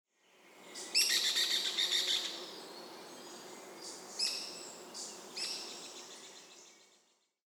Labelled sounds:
Great Spotted Woodpecker (Dendrocopos major)
- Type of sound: call
- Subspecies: poelzami
- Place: Naharkhoran, Gorgan, Golestan Province, Iran
- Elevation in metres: 750
- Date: 2022-04-26 15:05